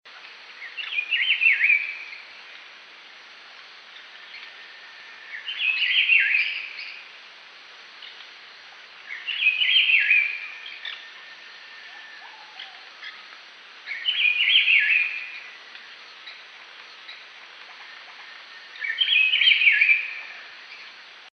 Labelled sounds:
Rufous-browed Peppershrike (Cyclarhis gujanensis)
- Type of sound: song
- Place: Parque Estadual Chandless, Santa Rosa do Purus, Acre, Brazil
- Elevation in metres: 220
- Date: 2008-08-03 13:51
- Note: DCB 623-13Ba